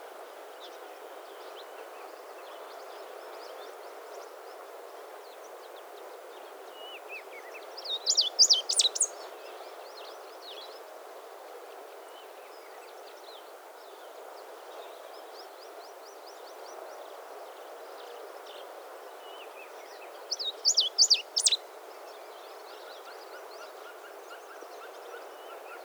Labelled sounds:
Chestnut-throated Seedeater (Sporophila telasco)
- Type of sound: song